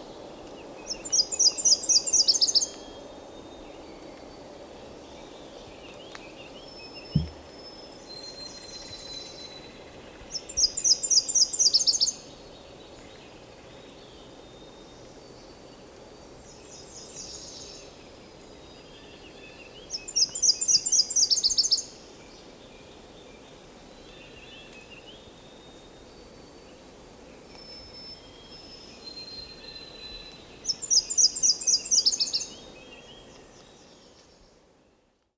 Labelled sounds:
Nashville Warbler (Leiothlypis ruficapilla)
- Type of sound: song